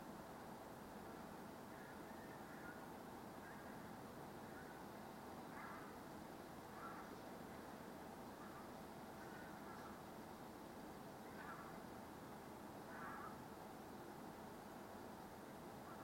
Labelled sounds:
Tundra Bean Goose (Anser serrirostris)
- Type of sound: call, flight call, nocturnal flight call
- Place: Filey, North Yorkshire, United Kingdom
- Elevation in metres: 50
- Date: 2020-11-21 20:22